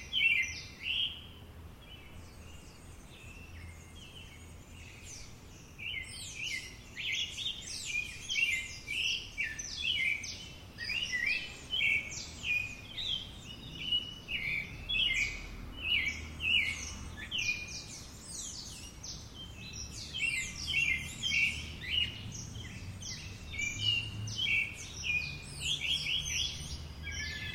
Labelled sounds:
Black-billed Thrush (Turdus ignobilis)
- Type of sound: dawn song